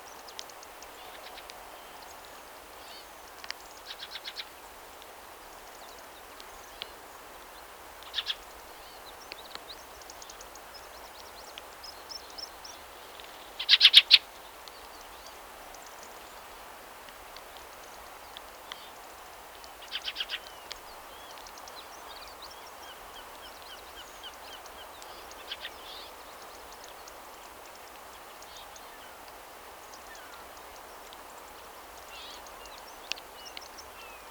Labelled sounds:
Fieldfare (Turdus pilaris)
- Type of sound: flight call
- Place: Armorique Natural Regional Park (near Ouessant), Finistère, Bretagne, France
- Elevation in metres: 30
- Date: 2021-11-11 08:00